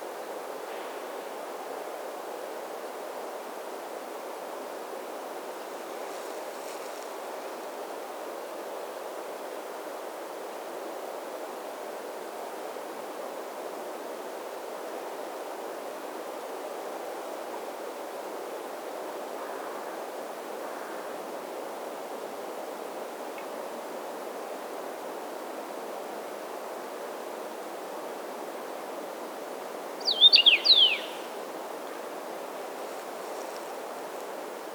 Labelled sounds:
Common Rosefinch (Carpodacus erythrinus)
- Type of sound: song